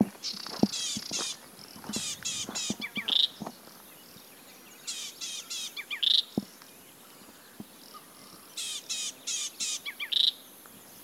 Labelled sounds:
Rattling Cisticola (Cisticola chiniana)
- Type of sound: call
- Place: Soetdoring NR, last picnic sites, Soutpan, Free State, South Africa
- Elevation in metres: 1300
- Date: 2022-12-19 10:00